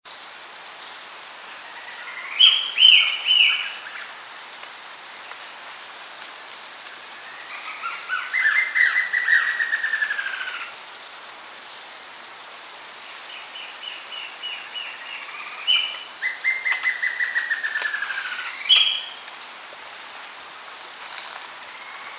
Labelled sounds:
Greyish Mourner (Rhytipterna simplex)
- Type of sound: call, song
- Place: Estação Ecológica de Murici, Murici, Alagoas, Brazil
- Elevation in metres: 580
- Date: 2002-10-10 05:01
- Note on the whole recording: DCB 428-2a